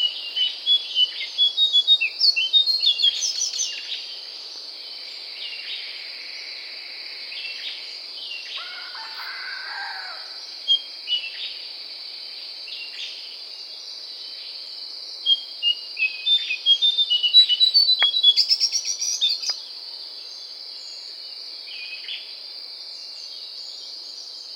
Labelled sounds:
Lesser Shortwing (Brachypteryx leucophris)
- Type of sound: song